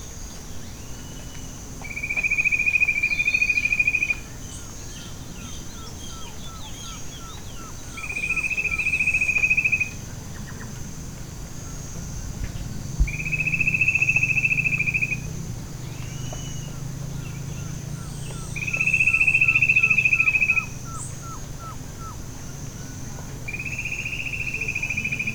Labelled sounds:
Trilling Gnatwren (Ramphocaenus melanurus)
- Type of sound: song